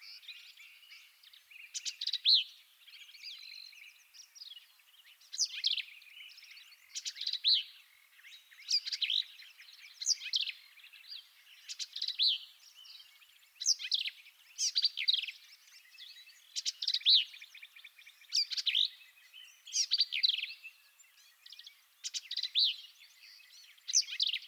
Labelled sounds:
Black-capped Vireo (Vireo atricapilla)
- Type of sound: song